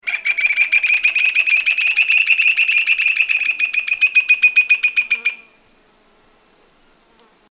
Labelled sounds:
Point-tailed Palmcreeper (Berlepschia rikeri)
- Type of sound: canto
- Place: Jalapão Eco Lodge, Sao Felix do Tocantins-TO, Tocantins, Brazil
- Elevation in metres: 270
- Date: 2016-03-04 08:00